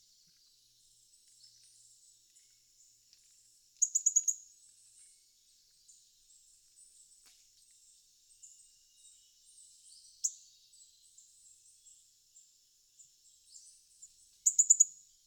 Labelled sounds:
Red-headed Tanager (Piranga erythrocephala)
- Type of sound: song